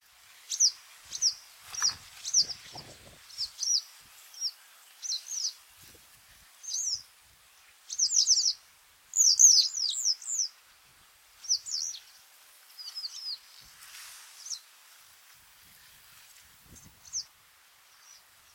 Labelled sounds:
Western Yellow Wagtail (Motacilla flava)
- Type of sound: call
- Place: Günzburg, Bavarian Swabia, Bavaria, Germany
- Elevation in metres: 440
- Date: 2013-07-19 19:00